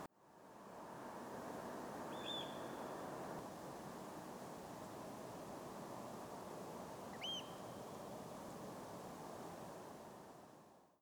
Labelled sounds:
Eurasian Oystercatcher (Haematopus ostralegus)
- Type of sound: nocturnal flight call
- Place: Bielefeld, North Rhine-Westphalia, Germany
- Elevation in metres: 110
- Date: 2021-02-28 00:00
- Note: Flight calls oft two migrants. Gap between calls shortened for the uploaded file. NogMig recording, Olympus LS-3 & Primo EM 172 mics